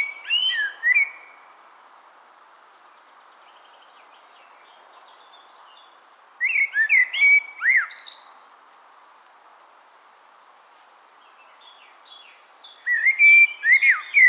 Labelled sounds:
Common Blackbird (Turdus merula)
- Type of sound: song